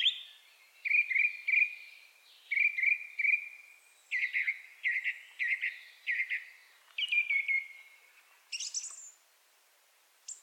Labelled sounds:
Song Thrush (Turdus philomelos)
- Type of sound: song